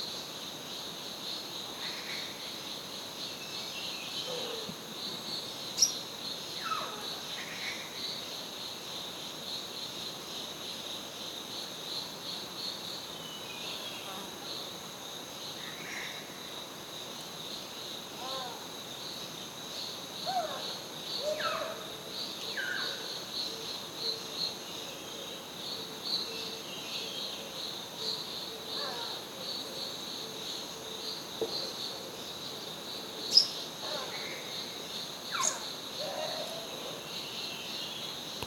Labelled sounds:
Swinhoe's Pheasant (Lophura swinhoii)